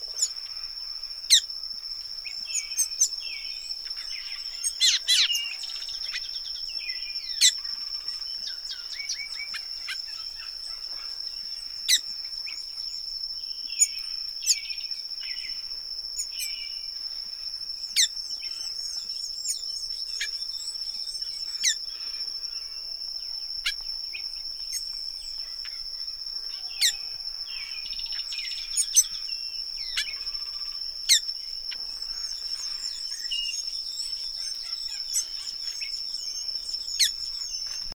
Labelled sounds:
Black-and-white Seedeater (Sporophila luctuosa)
- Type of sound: call